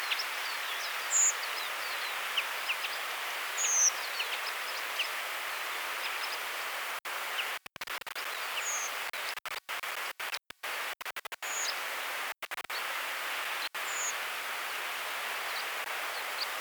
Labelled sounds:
Redwing (Turdus iliacus)
- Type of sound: call, flight call
- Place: Ushant Airport (near Ushant), Finistere, Brittany, France
- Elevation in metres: 40
- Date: 2021-11-09 09:00